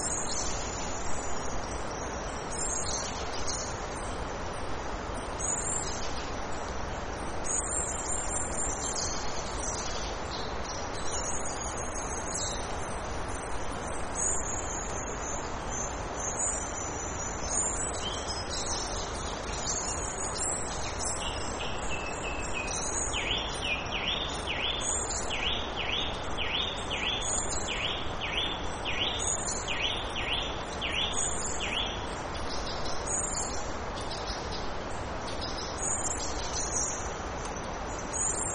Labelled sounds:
Ochre-breasted Tanager (Chlorothraupis stolzmanni)